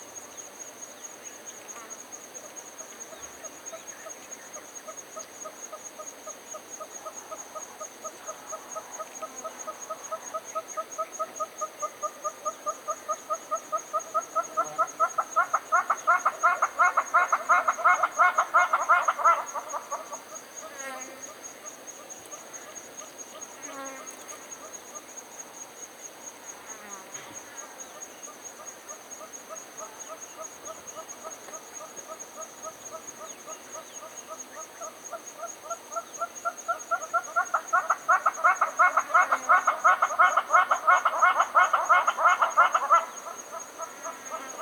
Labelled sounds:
Tanzanian Red-billed Hornbill (Tockus ruahae)
- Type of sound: song
- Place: Ruaha Hilltop Lodge, Iringa Region, Tanzania
- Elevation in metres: 1000
- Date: 2018-12-31 06:00